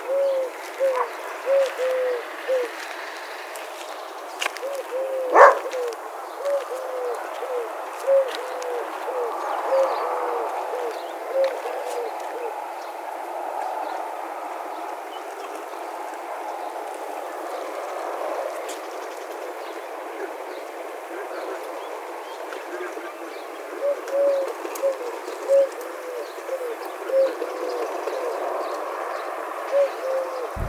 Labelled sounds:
Eurasian Collared Dove (Streptopelia decaocto)
- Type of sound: song